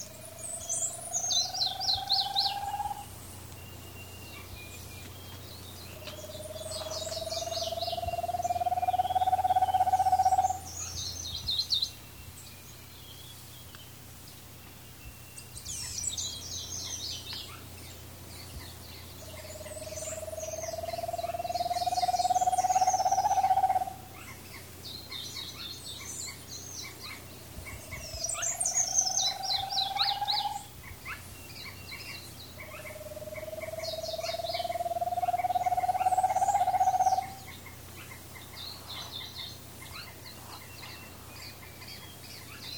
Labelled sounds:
Undulated Antpitta (Grallaria squamigera)
- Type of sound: song